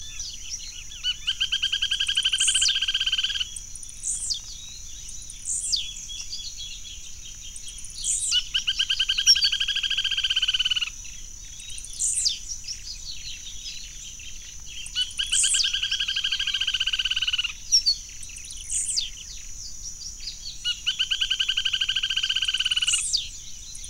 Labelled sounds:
Cinereous-breasted Spinetail (Synallaxis hypospodia)
- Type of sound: song
- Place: Sao Francisco do Conde, Bahia, Brazil
- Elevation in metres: 0
- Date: 2004-02-07 07:30
- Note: ID certainty 100%. (Archiv. tape 309 side B track 1 seq. B)